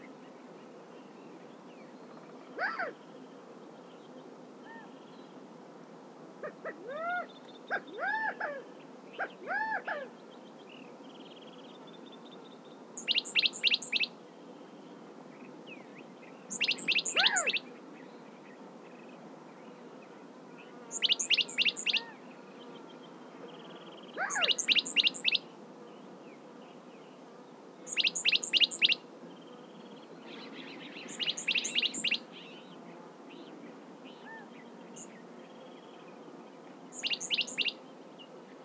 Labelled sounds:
Oak Titmouse (Baeolophus inornatus)